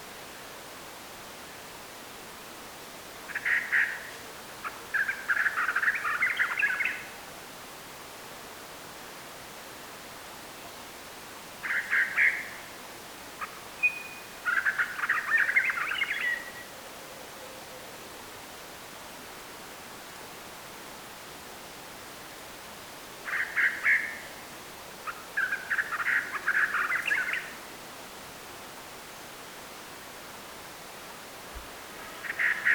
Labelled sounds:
Little Greenbul (Eurillas virens)